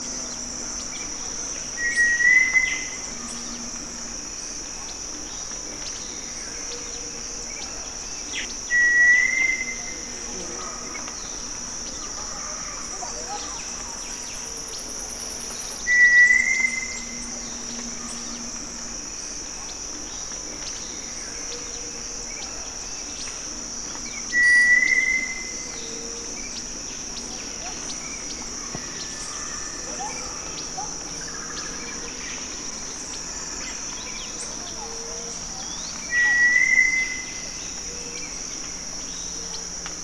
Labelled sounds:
Little Tinamou (Crypturellus soui)
- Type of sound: song?
- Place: La Mision Limestone hills, Falcon, Venezuela
- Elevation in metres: 50
- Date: 1997-02-01 09:00
- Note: ID certainty 100%. (Archiv. tape 52 side A track 32 seq. A)